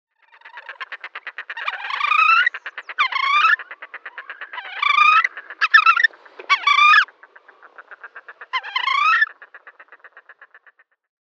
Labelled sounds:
Giant Coot (Fulica gigantea)